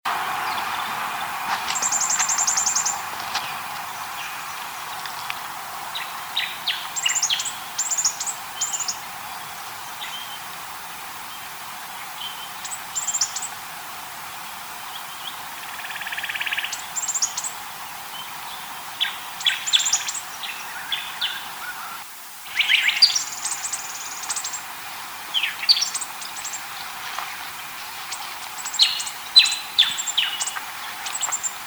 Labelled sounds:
Buff-rumped Thornbill (Acanthiza reguloides)
- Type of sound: song
- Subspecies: reguloides
- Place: Wollemi National Park, New South Wales, Australia
- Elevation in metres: 1000
- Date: 2007-07-30